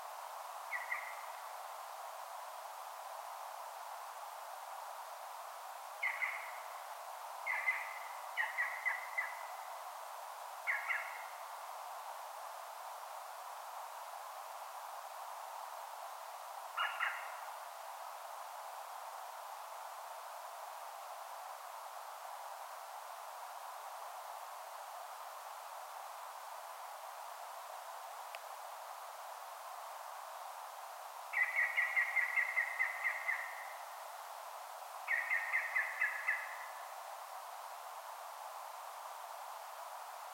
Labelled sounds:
European Green Woodpecker (Picus viridis)